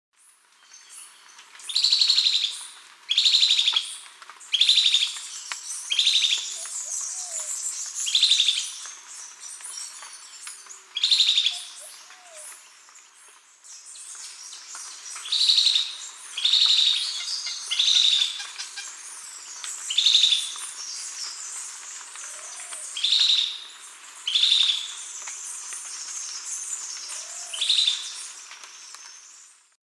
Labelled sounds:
Tyrannine Woodcreeper (Dendrocincla tyrannina)
- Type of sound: call
- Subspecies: tyrannina
- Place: Pichincha: 1-4 km SSW of Tandayapa, Ecuador
- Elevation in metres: 2000